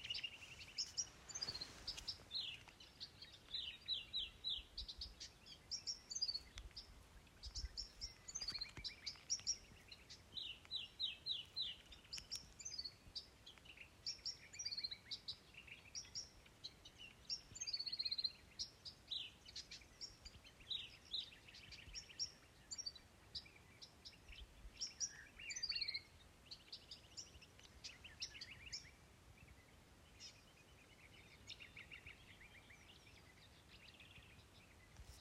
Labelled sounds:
Inland Thornbill (Acanthiza apicalis)
- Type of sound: song